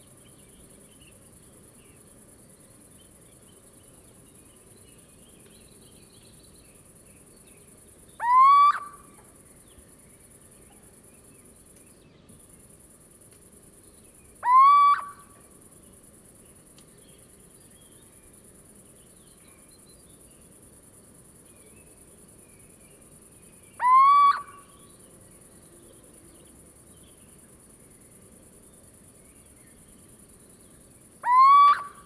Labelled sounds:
Little Owl (Athene noctua)
- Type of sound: song